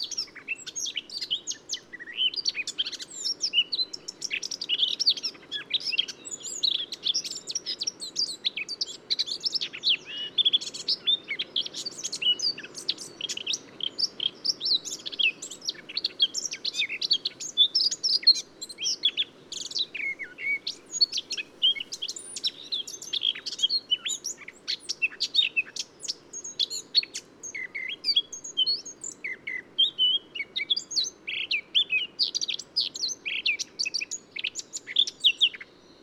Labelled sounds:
Garden Warbler (Sylvia borin)
- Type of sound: song